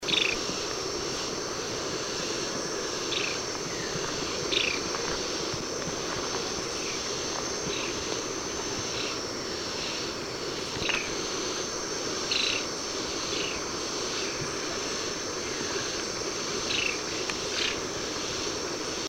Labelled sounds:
Golden-winged Tody-Flycatcher (Poecilotriccus calopterus)
- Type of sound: call
- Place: Napo: Tena, Ecuador
- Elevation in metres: 500
- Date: 1990-11-08